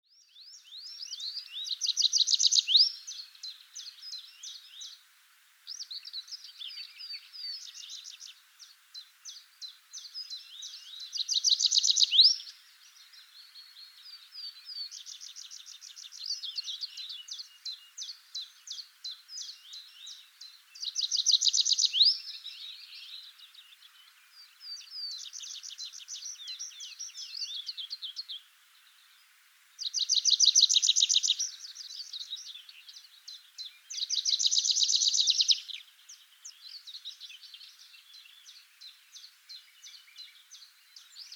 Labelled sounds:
Tree Pipit (Anthus trivialis)
- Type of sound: song
- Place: Meijendelse Berg, Meijendel, Wassenaar, ZH, Netherlands
- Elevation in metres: 10
- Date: 2014-04-23 07:10